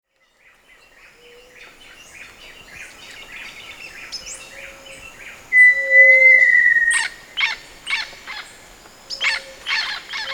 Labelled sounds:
Little Tinamou (Crypturellus soui)
- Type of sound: Song
- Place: Awala-Yalimapo, Coswine, French Guiana
- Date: 2010-10-31